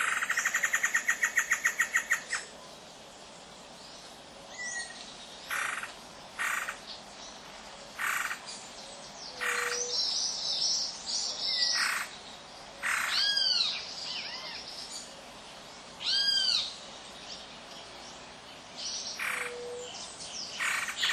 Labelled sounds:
Great Antshrike (Taraba major)